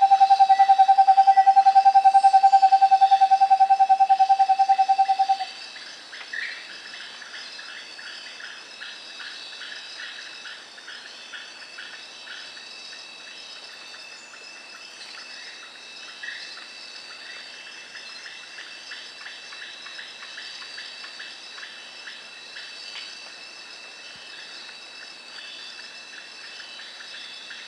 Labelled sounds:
Black-capped Screech Owl (Megascops atricapilla)
- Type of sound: song